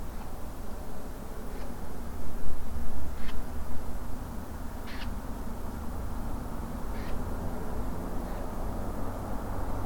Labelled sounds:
Common Snipe (Gallinago gallinago)
- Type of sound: nocturnal flight call
- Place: Great Britain (near Highbridge), Somerset, England, United Kingdom
- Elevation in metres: 10
- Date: 2022-10-08 06:10
- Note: Clear night shortly before civil twilight